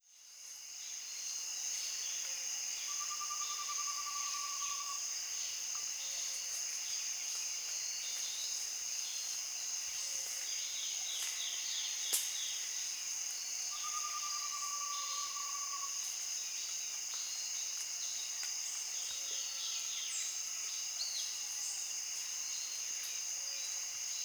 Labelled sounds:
Amazonian Pygmy Owl (Glaucidium hardyi)
- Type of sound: song
- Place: Kabalebo, Kabalebo, Sipaliwini, Suriname
- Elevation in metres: 100
- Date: 2023-02-26 10:00